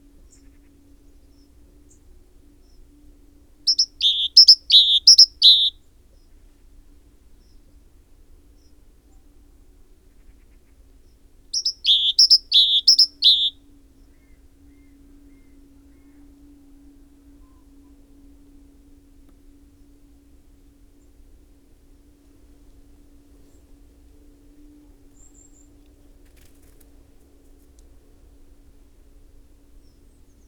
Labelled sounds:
Great Tit (Parus major)
- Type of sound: song
- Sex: male
- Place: Ryedale (near West Lutton), North Yorkshire, England, United Kingdom
- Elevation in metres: 100
- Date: 2015-01-18 08:18